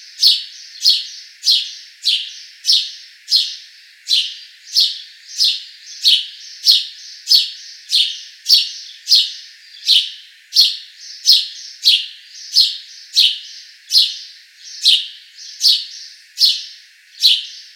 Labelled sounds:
House Sparrow (Passer domesticus)
- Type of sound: song